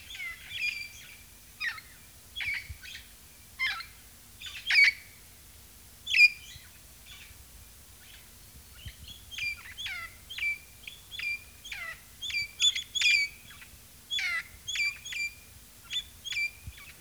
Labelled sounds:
Red-lored Amazon (Amazona autumnalis)
- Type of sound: call